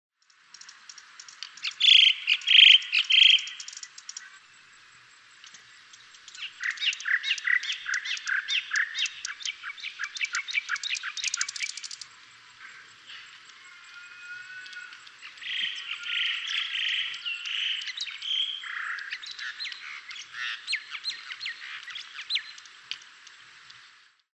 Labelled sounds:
Common Myna (Acridotheres tristis)
- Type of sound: song
- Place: Tamboti Bush Lodge, Dinokeng Game Reserve, Pretoria, South Africa
- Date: 2013-02-01 17:00